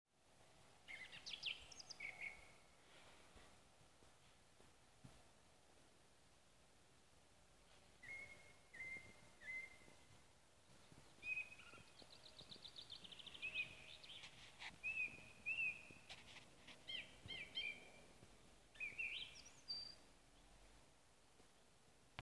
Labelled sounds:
Common Blackbird (Turdus merula)
- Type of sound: song
- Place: Stöcke, Umeå, Västerbottens län, Sweden
- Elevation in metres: 10
- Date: 2017-05-29 20:30